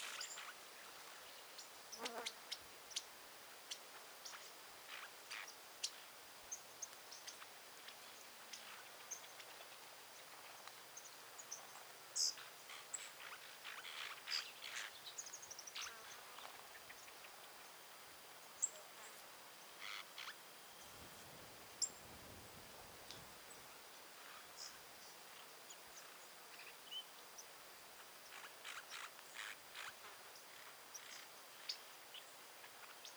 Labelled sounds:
Lark Sparrow (Chondestes grammacus)
- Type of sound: song